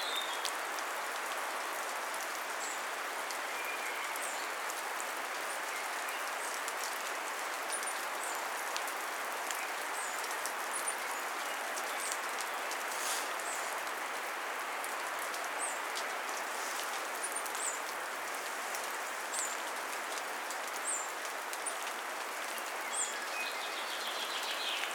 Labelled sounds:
Rifleman (Acanthisitta chloris)
- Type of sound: call